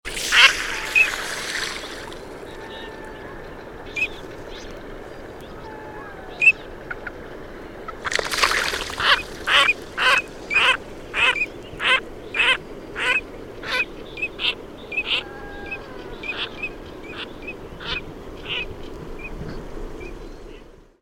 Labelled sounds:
Eurasian Teal (Anas crecca)
- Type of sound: alarm call, call, flight call
- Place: Lierne, Trøndelag, Norway
- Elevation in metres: 340
- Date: 2020-05-21 23:10